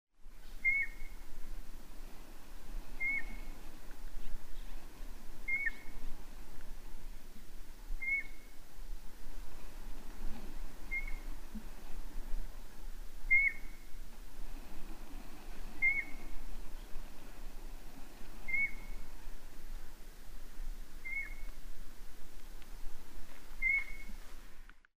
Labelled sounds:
Red-backed Kingfisher (Todiramphus pyrrhopygius)
- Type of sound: call
- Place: Strzelecki Track, South Australia, Australia
- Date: 2023-10-23 17:00